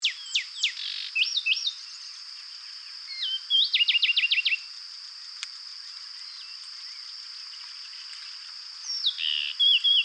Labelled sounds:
Zapata Wren (Ferminia cerverai)
- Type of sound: call, song
- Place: La Turba, Cienaga de Zapata, Matanzas, Cuba
- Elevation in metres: 10
- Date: 2014-12-30 07:43
- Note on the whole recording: Bird came in to recording played by guide, and primarily stayed on other side of channel from the bund where we were standing. Perched up on top of reeds and within reeds, singing intermittently. Recording filtered to remove very high and low frequency noise, primarily wind. Same bird as in XC318340